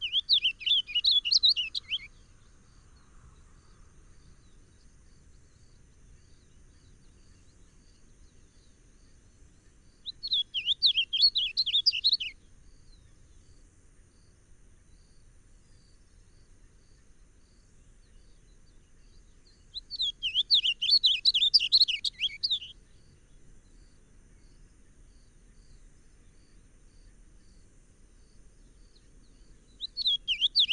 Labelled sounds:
Grey-crowned Yellowthroat (Geothlypis poliocephala)
- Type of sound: song